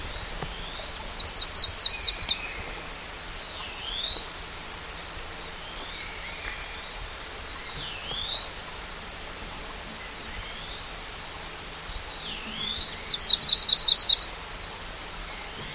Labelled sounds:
Buff-throated Warbler (Phylloscopus subaffinis)
- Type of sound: song
- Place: Longcanggou, Yingjing, Sichuan, China
- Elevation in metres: 1800
- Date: 2016-06-10 10:30